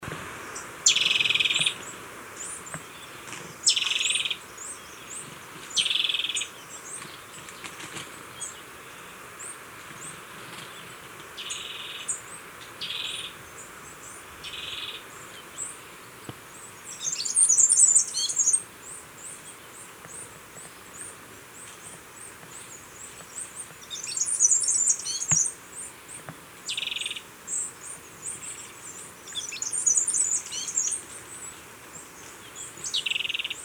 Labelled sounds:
Mountain Wren (Troglodytes solstitialis)
- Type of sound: call, song
- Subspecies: solstitialis
- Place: Loja: above Jimbura, Ecuador
- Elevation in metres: 3000
- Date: 1992-11-11